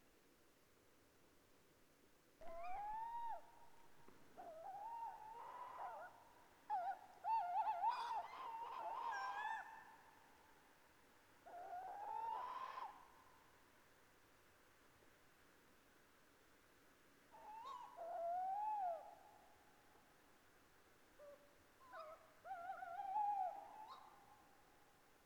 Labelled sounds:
Tawny Owl (Strix aluco)